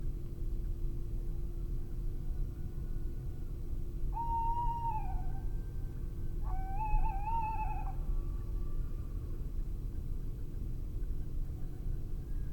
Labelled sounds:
Tawny Owl (Strix aluco)
- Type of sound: call
- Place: Ryedale District (near Helperthorpe), North Yorkshire, England, United Kingdom
- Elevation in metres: 80
- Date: 2009-02-14
- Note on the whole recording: Tawny owl territorial calls ... not filtered ... parabolic ... recorded early morning ... background noise